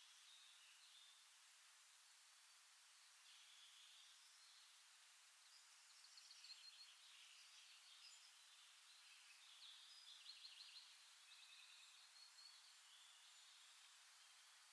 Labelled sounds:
Thick-billed Fox Sparrow (Passerella megarhyncha)
- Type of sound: song